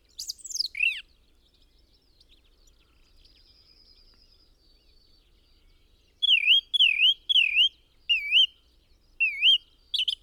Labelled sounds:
Song Thrush (Turdus philomelos)
- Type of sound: song